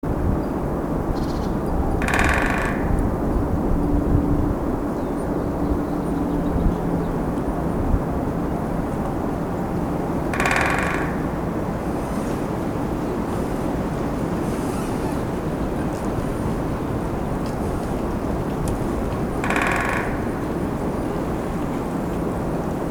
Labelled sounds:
Great Spotted Woodpecker (Dendrocopos major)
- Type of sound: drumming
- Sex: male
- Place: Cheboksary, gorod Cheboksary, Республика Чувашская - Чувашия, Russian Federation
- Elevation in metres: 190
- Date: 2014-03-25 09:00